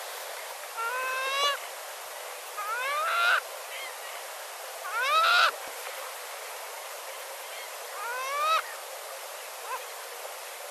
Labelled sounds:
Audouin's Gull (Ichthyaetus audouinii)
- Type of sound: call
- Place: El Baix Ebre (near Deltebre), Tarragona, Catalonia, Spain
- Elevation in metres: 0
- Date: 2014-05-11 11:00